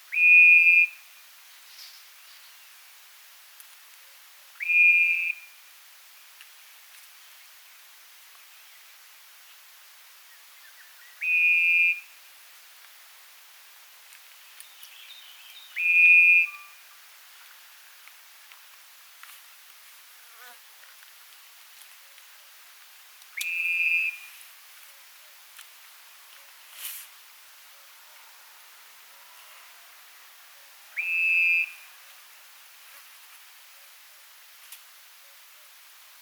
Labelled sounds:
Brubru (Nilaus afer)
- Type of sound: song